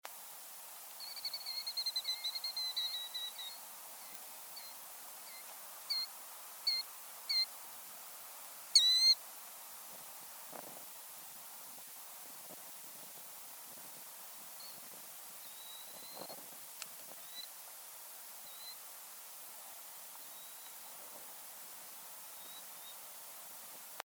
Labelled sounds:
Killdeer (Charadrius vociferus)
- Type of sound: call
- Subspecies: peruvianus
- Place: Puerto Viejo, Lima, Peru
- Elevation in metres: 2
- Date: 2004-08-04 11:30
- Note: Alarm notes from two pairs of birds along the roads near the beach